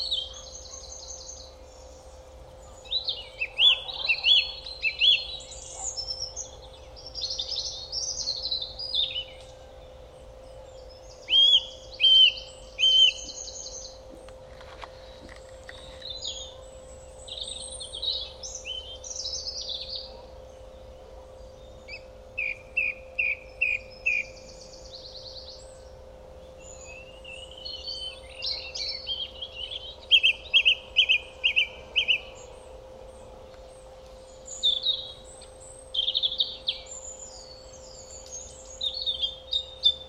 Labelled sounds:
Song Thrush (Turdus philomelos)
- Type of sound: song